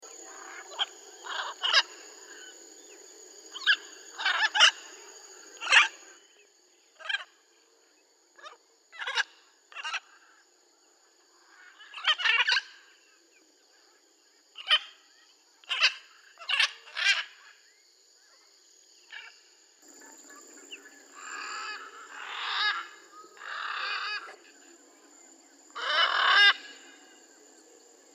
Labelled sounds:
Blue-and-yellow Macaw (Ara ararauna)
- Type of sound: call
- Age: adult
- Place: Barba Azul Nature Reserve, Beni, Bolivia
- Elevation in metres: 150
- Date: 2021-11-14 06:18
- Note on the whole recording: calls from two birds in flight; interval shortened at 0:20 for more in flight